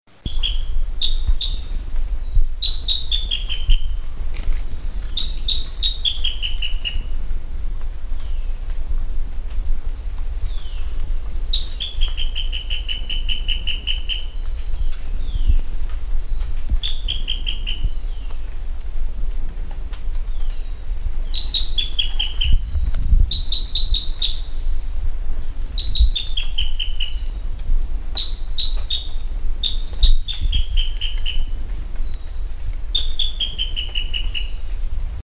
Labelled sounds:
Scale-crested Pygmy Tyrant (Lophotriccus pileatus)
- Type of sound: song
- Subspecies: squamaecrista
- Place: Mindo, Pichincha, Ecuador
- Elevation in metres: 1450
- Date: 2003-02-22